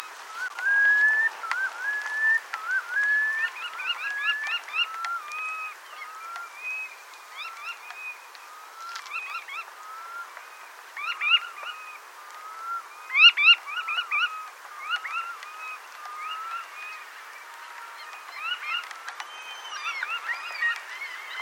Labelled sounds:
Red Knot (Calidris canutus)
- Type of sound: call, song
- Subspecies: islandica
- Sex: male
- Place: Tromsø, Troms, Norway
- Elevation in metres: 1
- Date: 2015-06-01 23:00
- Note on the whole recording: Rain and wind filtered, small flock of birds just before start of migration. Zoom H6 & Telinga stereo parabola